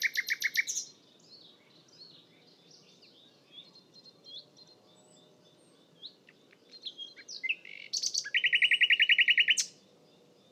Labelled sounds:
Common Nightingale (Luscinia megarhynchos)
- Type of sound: song